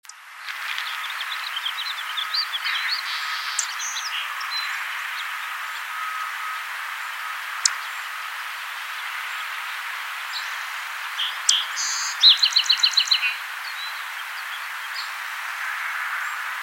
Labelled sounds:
Savannah Sparrow (Passerculus sandwichensis)
- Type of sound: call
- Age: adult
- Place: Willamette Bluff, North Portland, Multnomah County, Oregon, United States
- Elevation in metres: 50
- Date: 2019-04-15 12:23